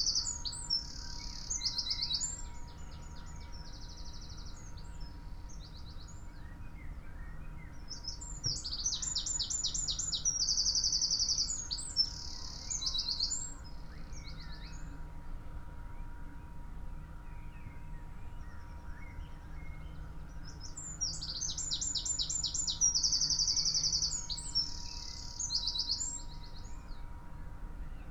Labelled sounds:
Eurasian Wren (Troglodytes troglodytes)
- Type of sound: song